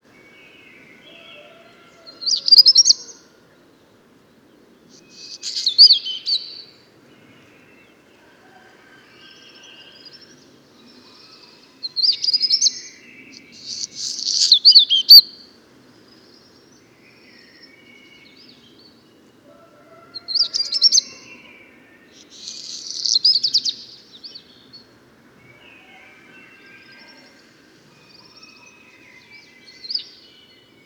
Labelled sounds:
Black Redstart (Phoenicurus ochruros)
- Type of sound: song
- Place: Moraleja de Mata Cabras, Avila Province, Spain
- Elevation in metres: 800
- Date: 2013-03-30 05:39
- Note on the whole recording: Subspecies: aterrimus